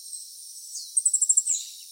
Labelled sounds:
Red-eared Parrotfinch (Erythrura coloria)
- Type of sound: call
- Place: Mount Kitanglad Range Natural Park (near Malaybalay City), Bukidnon, Northern Mindanao, Philippines
- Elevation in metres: 1700
- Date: 2016-03-26 09:30